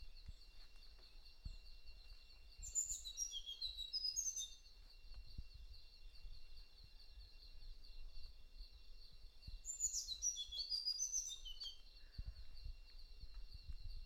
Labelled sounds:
Pale-chinned Blue Flycatcher (Cyornis poliogenys)
- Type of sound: song
- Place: Aizawl, Aizawl, Mizoram, India
- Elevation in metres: 800
- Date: 2018-10-24 08:30